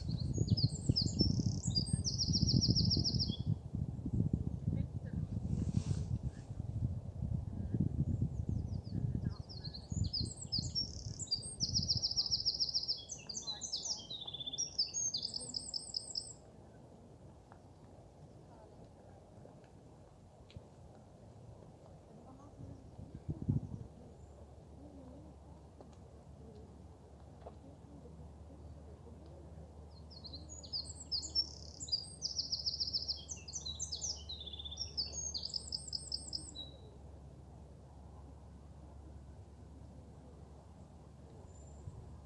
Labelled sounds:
Eurasian Wren (Troglodytes troglodytes)
- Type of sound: song